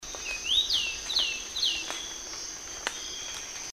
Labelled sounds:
White-winged Shrike-Tanager (Lanio versicolor)
- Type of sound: identified by dan lane
- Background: Spot-winged Antshrike (song)
- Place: Manu Wildlife Centre, Madre de Dios, Peru
- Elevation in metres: 300
- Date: 2008-07-12 06:00